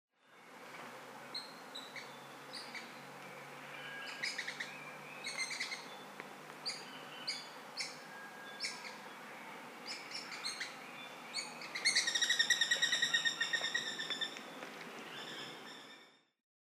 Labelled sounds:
Red-stained Woodpecker (Veniliornis affinis)
- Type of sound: song
- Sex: female, male
- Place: Sinop, Mato Grosso, Brazil
- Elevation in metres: 340
- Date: 2016-07-31 07:00